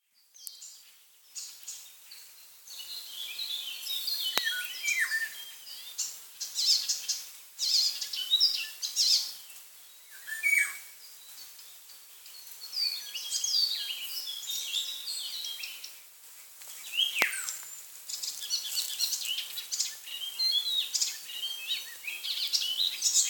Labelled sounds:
Icterine Warbler (Hippolais icterina)
- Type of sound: song
- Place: Stoczek Łukowski (near Zgórznica), łukowski, Lubelskie, Poland
- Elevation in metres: 180
- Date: 2014-05-15 10:30